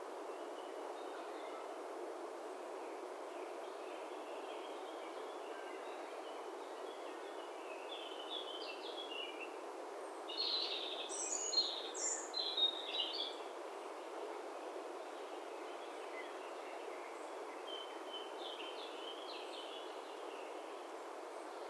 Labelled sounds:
European Robin (Erithacus rubecula)
- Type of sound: song